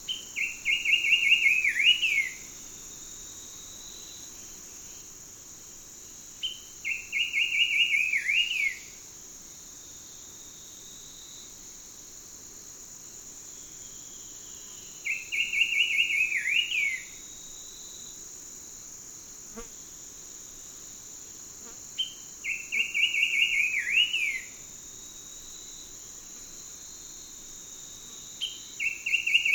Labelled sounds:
Rufous-backed Sibia (Leioptila annectens)